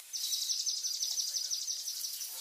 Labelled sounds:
Swamp Sparrow (Melospiza georgiana)
- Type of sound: song
- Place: Great Marsh, PA, United States
- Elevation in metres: 240
- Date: 2015-05-30 08:00